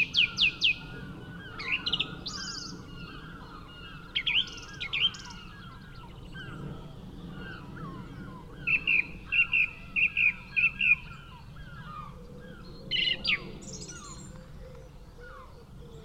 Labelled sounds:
Song Thrush (Turdus philomelos)
- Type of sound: song